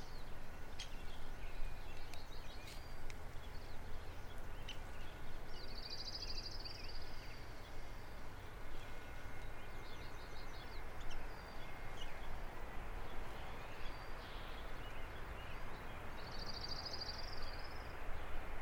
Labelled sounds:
Common Yellowthroat (Geothlypis trichas)
- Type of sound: song